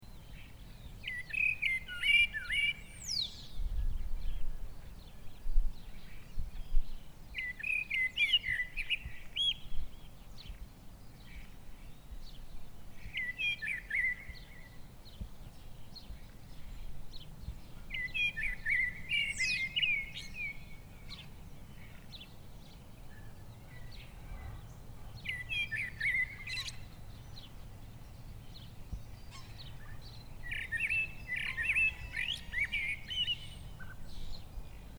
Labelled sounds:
Common Blackbird (Turdus merula)
- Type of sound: song
- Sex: male
- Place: Shop (near Virkie), Shetland Islands, Scotland, United Kingdom
- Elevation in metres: 30
- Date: 2020-04-09 07:00
- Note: Bird singing from rooftop; Starling, Oystercatcher, House Sparrow in background